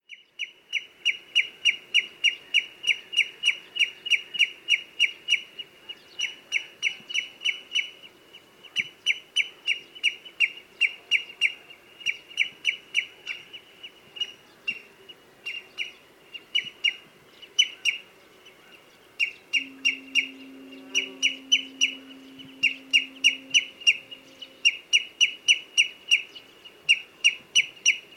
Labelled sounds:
Common Greenshank (Tringa nebularia)
- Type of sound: call
- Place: Robertsfors Ö, Robertsfors Municipality, Västerbottens län, Sweden
- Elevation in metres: 0
- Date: 2018-07-18 06:30
- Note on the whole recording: Calling bird on breeding territory